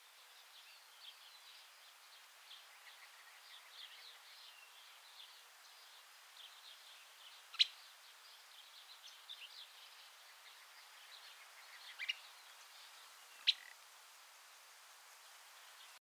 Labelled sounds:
Western Kingbird (Tyrannus verticalis)